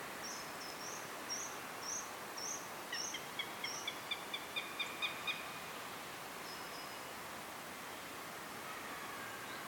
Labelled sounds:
Northern Goshawk (Accipiter gentilis)
- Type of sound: call
- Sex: female
- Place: Berlin, Berlin, Germany
- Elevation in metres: 40
- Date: 2017-12-18 15:47